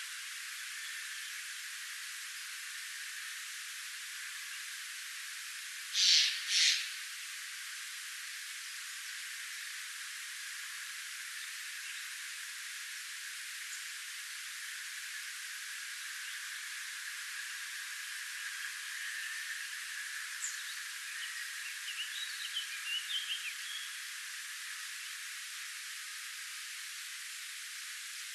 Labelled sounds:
Eurasian Jay (Garrulus glandarius)